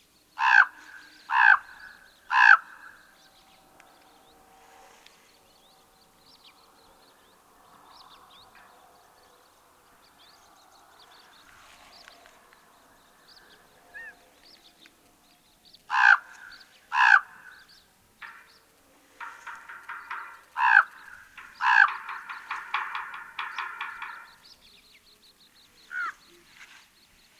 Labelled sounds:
Fan-tailed Raven (Corvus rhipidurus)
- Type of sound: call